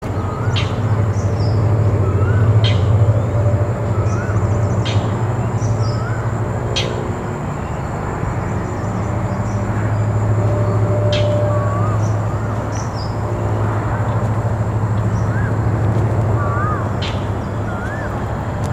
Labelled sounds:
Indochinese Roller (Coracias affinis)
- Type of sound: call
- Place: Tambon Pak Nam Pran, Amphoe Pran Buri, Chang Wat Prachuap Khiri Khan, Thailand
- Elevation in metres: 0
- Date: 2016-02-02 08:30